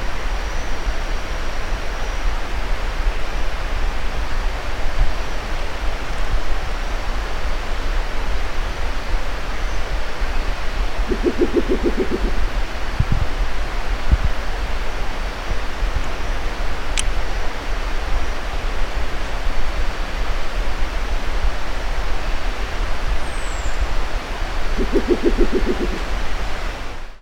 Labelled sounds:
Spectacled Owl (Pulsatrix perspicillata)
- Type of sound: song